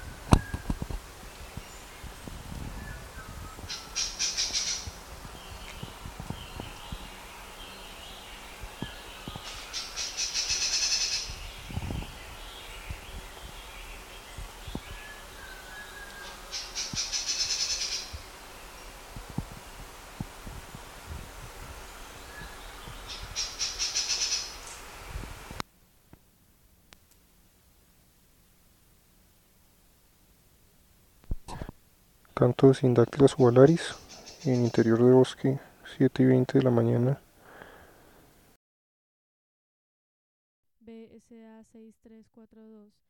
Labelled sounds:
Lineated Foliage-gleaner (Syndactyla subalaris)